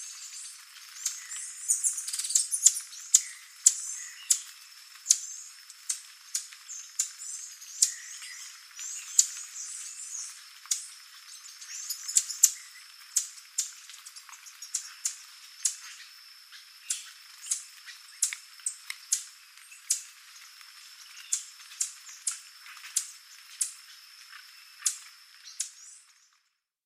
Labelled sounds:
Yellow-backed Tanager (Hemithraupis flavicollis)
- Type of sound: call
- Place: Reserva Ecológica de Guapi Açu (REGUA), RJ, Brazil
- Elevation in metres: 30
- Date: 2015-09-06 11:00